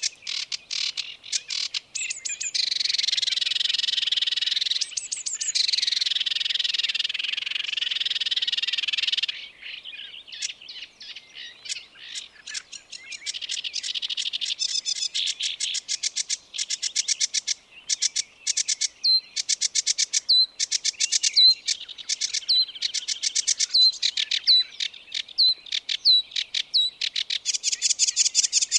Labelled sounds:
Sedge Warbler (Acrocephalus schoenobaenus)
- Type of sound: song